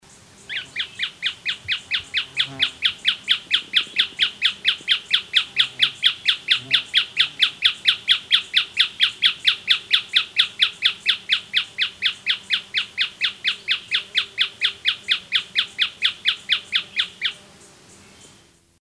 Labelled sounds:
Magdalena Tapaculo (Scytalopus rodriguezi)
- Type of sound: song
- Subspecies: rodriguezi
- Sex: male
- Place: Huila: Finca Merenberg, Colombia
- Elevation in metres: 2200
- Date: 2003-02-23 15:30
- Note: Collected next day. HOLOTYPE (ICN 34841). Dense understory in fragmented humid oak forest. Tape ref. B 431-446